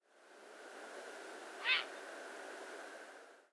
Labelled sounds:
Grey Heron (Ardea cinerea)
- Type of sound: flight call
- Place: Tychy Hetmańska (near Tychy), Tychy, śląskie, Poland
- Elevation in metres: 260
- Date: 2019-09-14 01:36